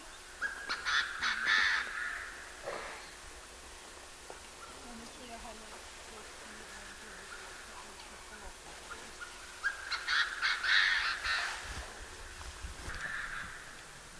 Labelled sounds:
Chinese Francolin (Francolinus pintadeanus)
- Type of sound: call